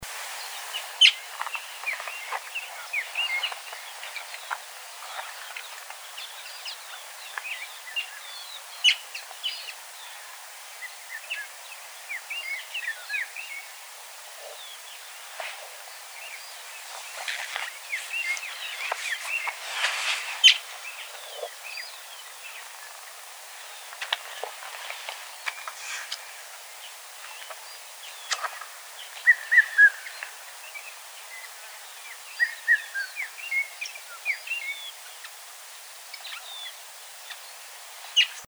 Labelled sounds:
Golden-backed Weaver (Ploceus jacksoni)
- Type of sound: call
- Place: Babati, Arusha, Tanzania
- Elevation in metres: 950
- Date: 2011-11-19 08:15